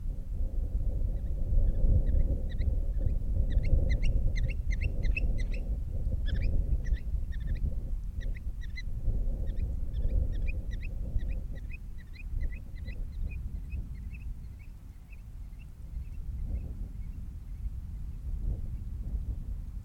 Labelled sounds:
Eurasian Stone-curlew (Burhinus oedicnemus)
- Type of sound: call, flight call, song
- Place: Cercié, Rhône, Auvergne-Rhône-Alpes, France
- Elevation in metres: 240
- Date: 2020-03-07 00:00
- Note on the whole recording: Night recording. Several calls during the night are gathered